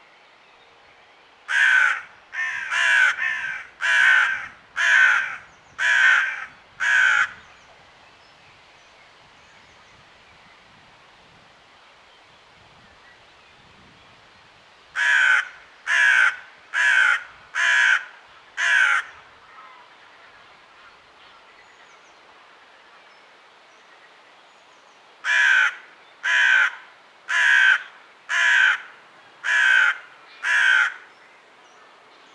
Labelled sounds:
Carrion Crow (Corvus corone)
- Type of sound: alarm call